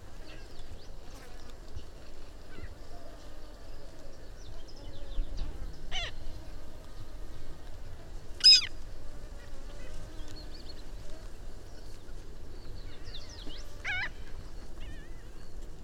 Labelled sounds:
Laughing Gull (Leucophaeus atricilla)
- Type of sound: flight call